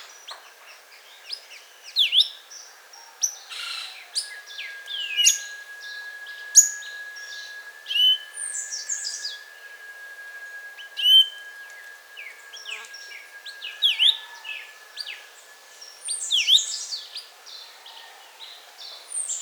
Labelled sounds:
Thick-billed Euphonia (Euphonia laniirostris)
- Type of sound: call